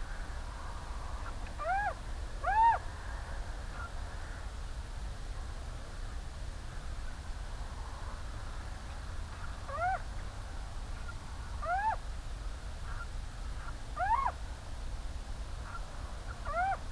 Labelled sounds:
Little Owl (Athene noctua)